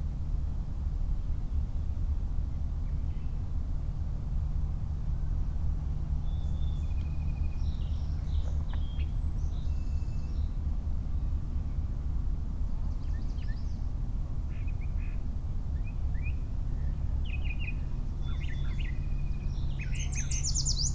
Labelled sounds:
Brown Thrasher (Toxostoma rufum)
- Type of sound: song